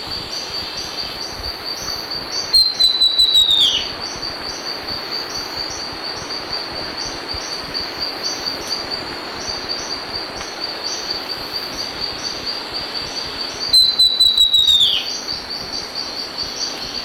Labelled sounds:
Southern Chestnut-tailed Antbird (Sciaphylax hemimelaena)
- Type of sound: song